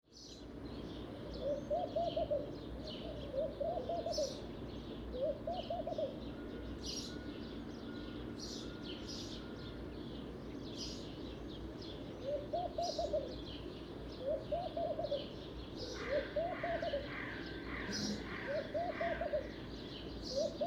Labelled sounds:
Laughing Dove (Spilopelia senegalensis)
- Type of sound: song
- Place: Shiraz, Fars Province, Iran
- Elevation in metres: 1500
- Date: 2017-04-07 06:54